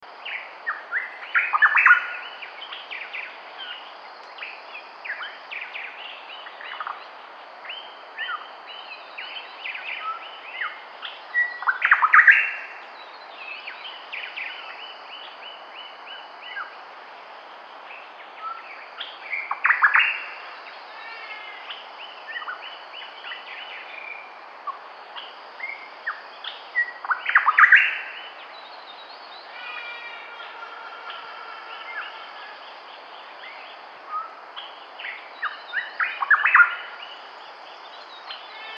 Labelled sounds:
Eastern Nicator (Nicator gularis)
- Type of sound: song
- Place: Amani Forest Reserve, Road to Amani from Muheza, Tanga Region, Tanzania
- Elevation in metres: 420
- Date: 2017-10-18 07:58